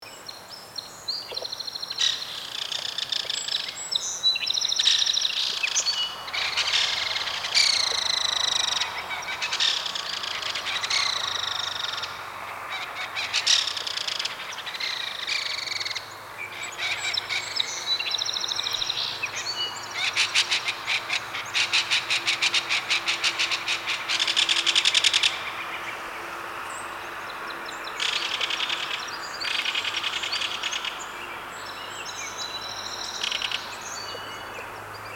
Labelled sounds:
Belted Kingfisher (Megaceryle alcyon)
- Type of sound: call
- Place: Lake Bemidji State Park, Beltrami, Minnesota, United States
- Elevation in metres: 420
- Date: 2013-05-06 10:38
- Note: Interaction calls from 2-3 birds chasing eachother around the creek mouth. Recorded with Sennheiser ME66